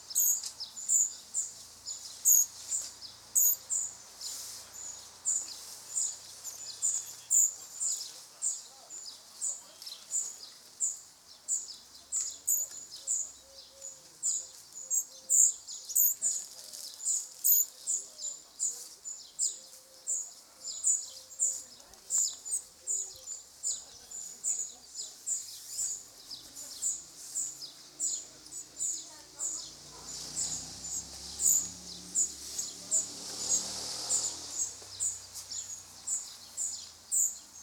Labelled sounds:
Mediterranean Flycatcher (Muscicapa tyrrhenica)
- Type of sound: call